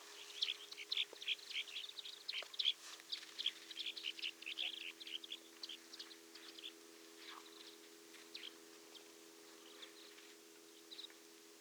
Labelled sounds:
Alpine Accentor (Prunella collaris)
- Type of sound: call, flight call
- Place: Arrondissement de Carpentras (near Bédoin), Vaucluse, Provence-Alpes-Côte d'Azur, France
- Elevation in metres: 1800
- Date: 2021-11-20 09:00